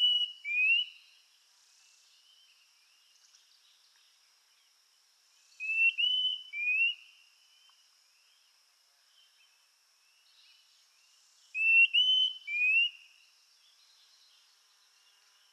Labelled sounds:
Greater Pewee (Contopus pertinax)